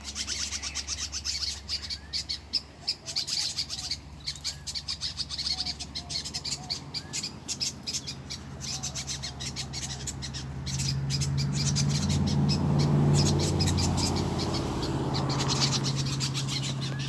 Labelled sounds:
White-gaped Honeyeater (Stomiopera unicolor)
- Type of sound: song
- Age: adult
- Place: Nightcliff, Darwin Municipality, Northern Territory, Australia
- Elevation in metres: 10
- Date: 2021-11-24 06:08
- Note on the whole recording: chattery vocalisations from foraging birds